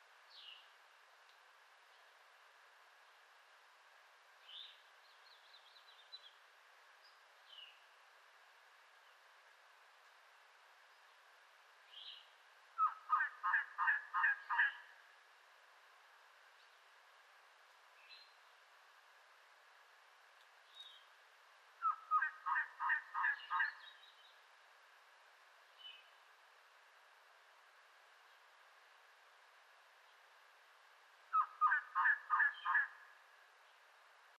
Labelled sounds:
Elegant Trogon (Trogon elegans)
- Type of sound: song